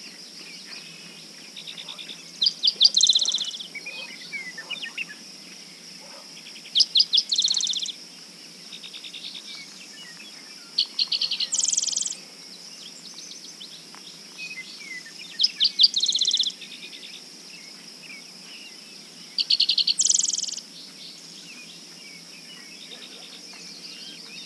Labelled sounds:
Spotted Towhee (Pipilo maculatus)
- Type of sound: song